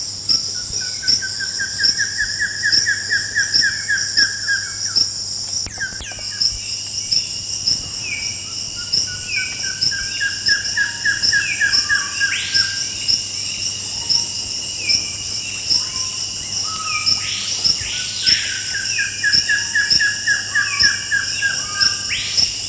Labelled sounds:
Buff-throated Woodcreeper (Xiphorhynchus guttatus)
- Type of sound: song
- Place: Cocha Cashu Biological Station, Manu National Park, Peru
- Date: 2001-09-21
- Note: series of three songs. Habitat: Evergreen lowland forest, Flood plain forest. Ref: CC9A297